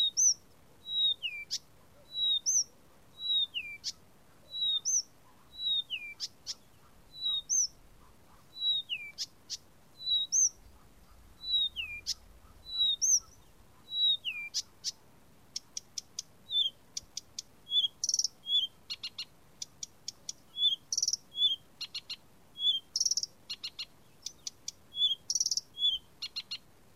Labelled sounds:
Blyth's Reed Warbler (Acrocephalus dumetorum)
- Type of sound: song